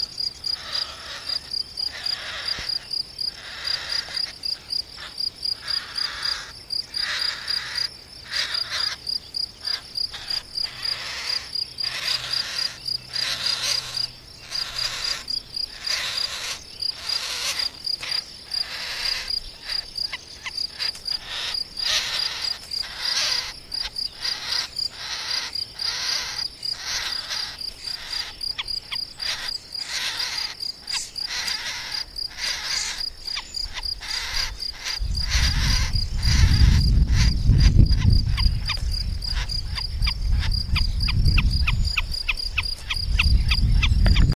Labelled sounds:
Common Snipe (Gallinago gallinago)